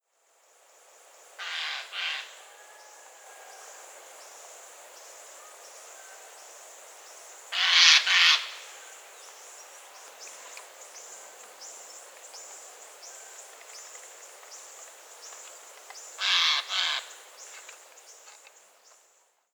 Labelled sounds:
Eurasian Jay (Garrulus glandarius)
- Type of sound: call
- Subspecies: haringtoni
- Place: Mount Victoria, Myanmar
- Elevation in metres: 2350
- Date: 2019-11-20 16:00